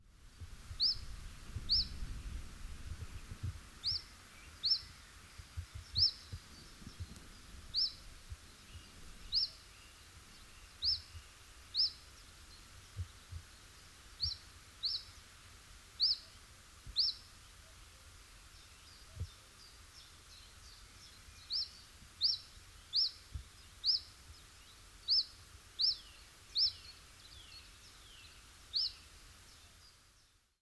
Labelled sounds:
Common Chiffchaff (Phylloscopus collybita)
- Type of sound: call
- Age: adult
- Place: Arrondissement d'Orléans (near Traînou), Loiret, Centre-Val de Loire, France
- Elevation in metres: 130
- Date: 2024-04-02 09:00